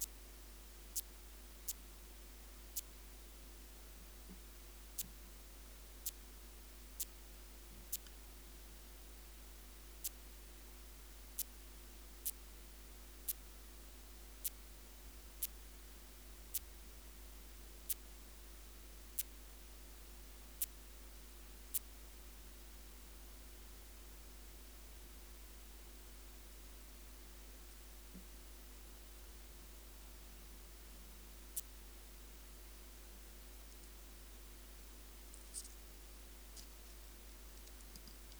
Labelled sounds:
Raymond's Bush-cricket (Yersinella raymondii)
- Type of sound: calling song